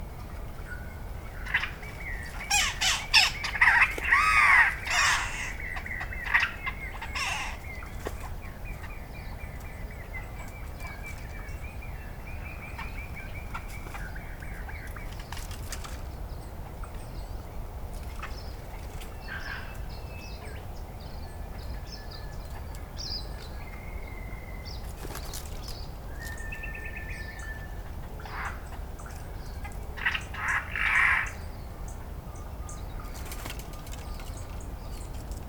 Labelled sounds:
White-browed Babbler (Pomatostomus superciliosus)
- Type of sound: call
- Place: Potter's Scrub, Coorong National Park, Narrung Peninsula, South Australia, Australia
- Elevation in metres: 20
- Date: 2020-04-13 17:00
- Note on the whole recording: Recording made in Potter's Scrub, Coorong National Park, South Australia. The White-browed Babblers are heard in the auditory foreground of this recording (the first and loudest churring calls, continuing and repeated at a lower volume through the rest of the recording). A pair was glimpsed flitting about the branches of a Drooping Sheoak. Spiny-cheeked Honeyeaters are plentiful in this habitat, and can be heard in the background of this recording, along with Australian Ravens/Little Ravens, Common Bronzewings, and various other kinds of honeyeaters/whistlers, fantails, etc